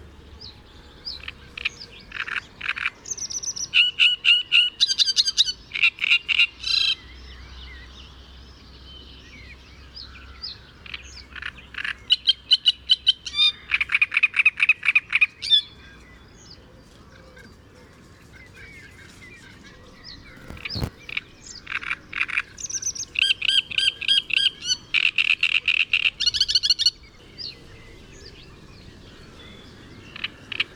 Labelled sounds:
Great Reed Warbler (Acrocephalus arundinaceus)
- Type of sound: song